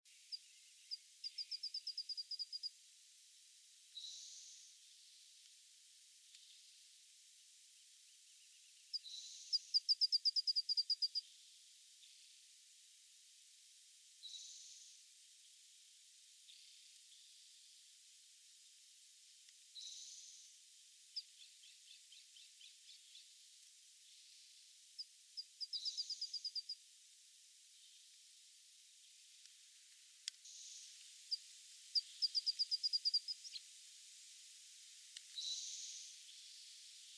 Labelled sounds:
California Towhee (Melozone crissalis)
- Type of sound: song
- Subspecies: crissalis
- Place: Santa Ana River Valley, San Bernardino Mountains, United States
- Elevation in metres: 1900
- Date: 2001-06-03 05:45